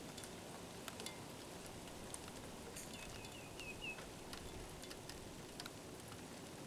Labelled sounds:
Common Greenshank (Tringa nebularia)
- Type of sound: flight call
- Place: Moeskroen, Henegouwen, Waals Gewest, Belgium
- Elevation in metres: 30
- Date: 2020-04-29 22:14